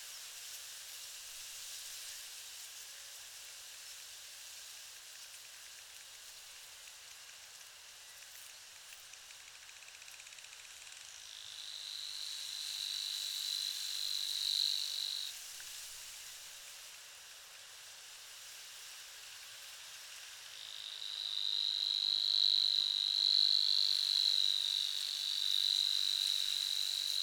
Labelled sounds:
Savi's Warbler (Locustella luscinioides)
- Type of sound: song